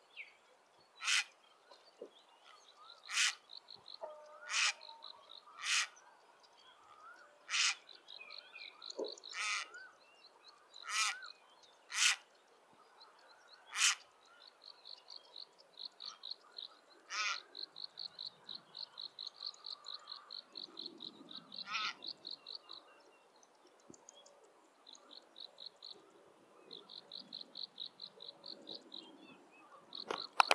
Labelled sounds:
Purple Heron (Ardea purpurea)
- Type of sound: call